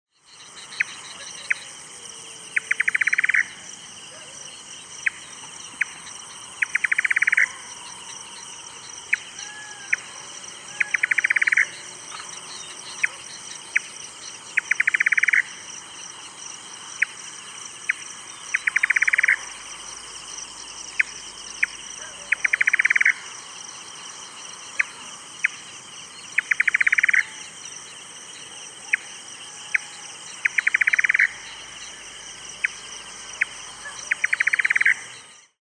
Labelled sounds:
Indian Nightjar (Caprimulgus asiaticus)
- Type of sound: song
- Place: Bundala Ramsar Wetland, Sri Lanka
- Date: 2016-03-27 5:30